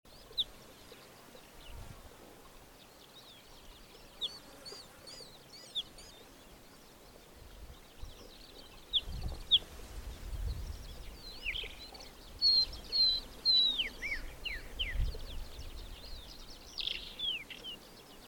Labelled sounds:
Isabelline Wheatear (Oenanthe isabellina)
- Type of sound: song
- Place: Kolshengel, Kazakhstan
- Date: 2009-05-17 14:00
- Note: in song flight